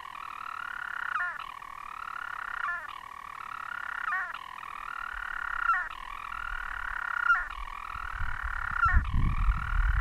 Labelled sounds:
European Storm Petrel (Hydrobates pelagicus)
- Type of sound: song